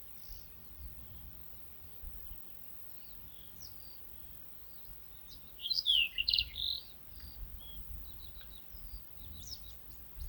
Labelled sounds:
Black-headed Bunting (Emberiza melanocephala)
- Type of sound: song
- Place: Čajkovci, Općina Vrpolje, Brodsko-posavska županija, Croatia
- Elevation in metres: 80
- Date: 2023-06-25 08:00